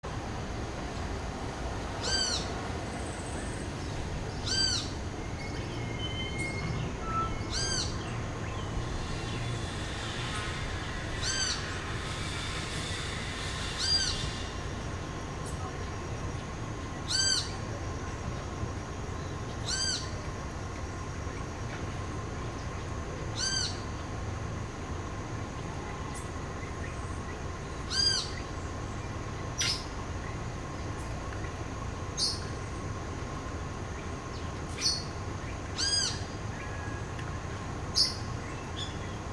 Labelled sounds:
Great Kiskadee (Pitangus sulphuratus)
- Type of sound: call
- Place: Arenal Observatory Lodge, Fortuna, Costa Rica
- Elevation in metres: 260
- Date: 2017-01-14 06:00